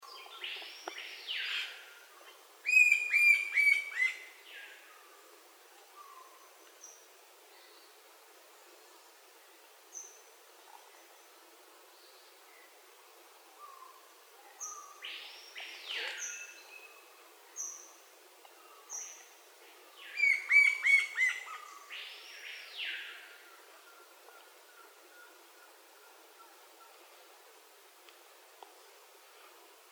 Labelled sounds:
Cream-colored Woodpecker (Celeus flavus)
- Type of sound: song
- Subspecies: subflavus
- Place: Reserva Natural da Vale - Linhares, Espirito Santo, Brazil
- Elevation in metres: 70
- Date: 2019-07-15 09:26